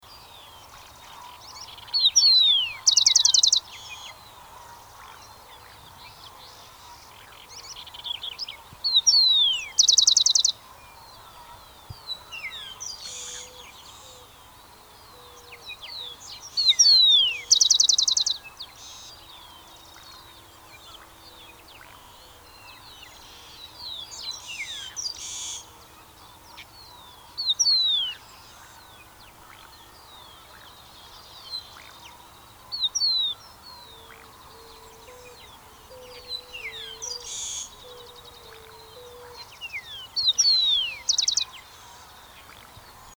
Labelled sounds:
Rufous-collared Sparrow (Zonotrichia capensis)
- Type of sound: song
- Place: Valle del rio Lluta, XV Region, Chile
- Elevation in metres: 160
- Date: 2015-09-29 10:00